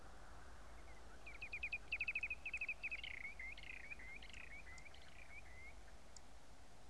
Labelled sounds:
Short-billed Dowitcher (Limnodromus griseus)
- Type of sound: song
- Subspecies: caurinus
- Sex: male
- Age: adult
- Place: Crag Lake, Tagish, Yukon, Canada
- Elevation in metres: 800
- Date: 2022-05-20 14:00
- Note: Song introduced by an alternate breeding call that is seemingly quite common on breeding grounds. Known breeding site